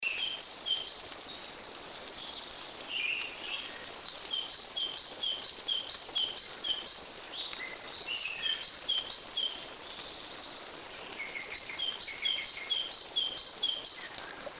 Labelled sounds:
Great Tit (Parus major)
- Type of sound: song
- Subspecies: major
- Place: Domaine du Rey, Lignairolles, France
- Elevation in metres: 225
- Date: 2008-05-17